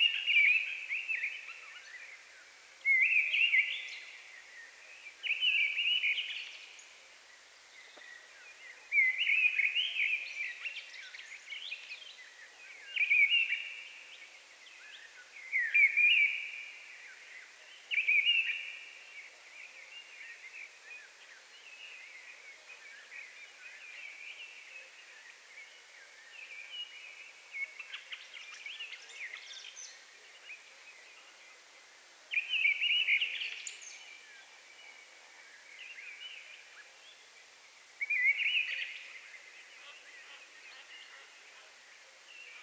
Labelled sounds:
Mistle Thrush (Turdus viscivorus)
- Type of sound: song